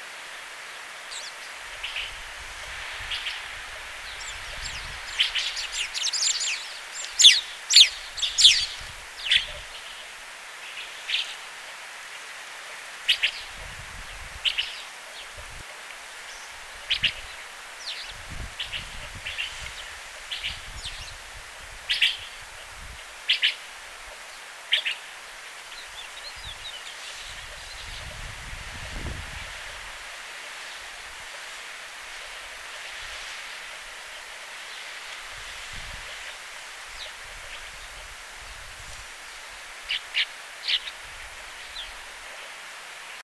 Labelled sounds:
Grey-crowned Rosy Finch (Leucosticte tephrocotis)
- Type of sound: call